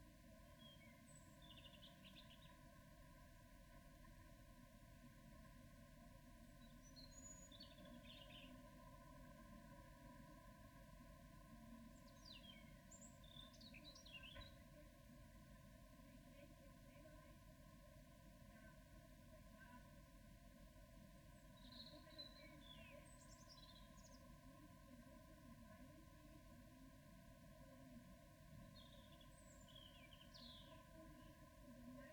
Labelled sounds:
Common Blackbird (Turdus merula)